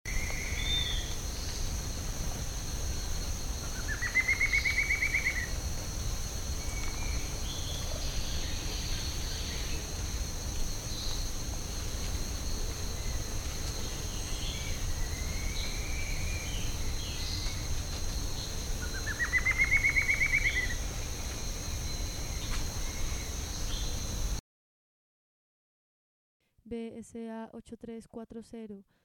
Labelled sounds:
Rusty-breasted Antpitta (Grallaricula ferrugineipectus)
- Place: Vereda Los Bohíos, Hacienda Tintiná, Cuenca río Tapias, Guadual y borde de cañada, Colombia
- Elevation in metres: 830
- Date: 2002-03-02